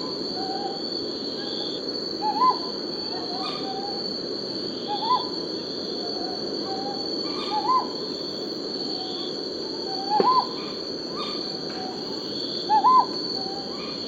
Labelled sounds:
Ryukyu Scops Owl (Otus elegans)